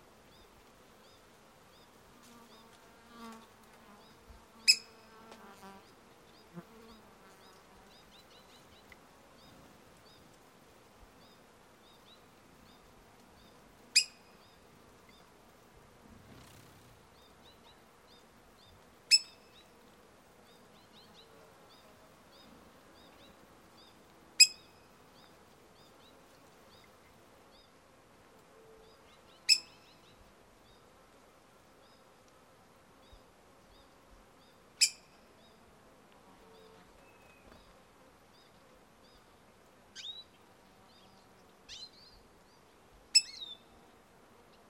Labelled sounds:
Golden Grosbeak (Pheucticus chrysogaster)
- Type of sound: call